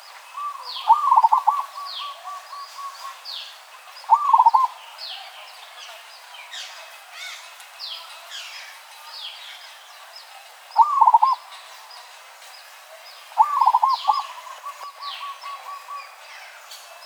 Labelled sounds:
Zebra Dove (Geopelia striata)
- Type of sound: song
- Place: Wat Chalo (near Tambon Bang Kruai), Amphoe Bang Kruai, Chang Wat Nonthaburi, Thailand
- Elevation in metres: 0
- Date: 2024-02-09 16:32